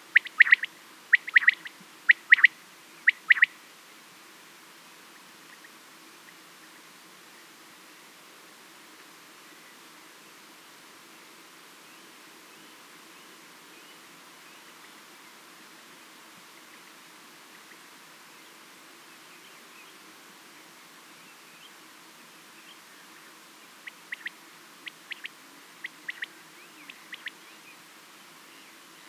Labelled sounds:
Common Quail (Coturnix coturnix)
- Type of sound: song